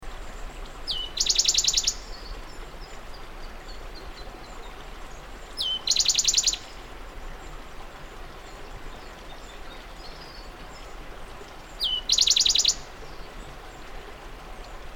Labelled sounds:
Cinnamon Bracken Warbler (Bradypterus cinnamomeus)
- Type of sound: song
- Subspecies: zombensis
- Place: Ngurodoto Campsite, Arusha National Park, Arusha Region, Tanzania
- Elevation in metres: 1400
- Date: 1999-09-04 08:20